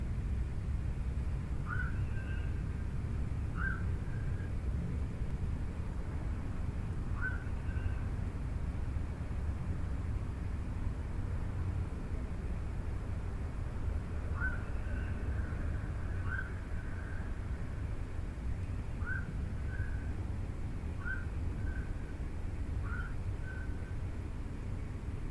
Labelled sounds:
Black-crowned Night Heron (Nycticorax nycticorax)
- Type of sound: nocturnal flight call
- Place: Wolfenbüttel, Niedersachsen, Germany
- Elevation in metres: 100
- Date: 2020-04-10 22:38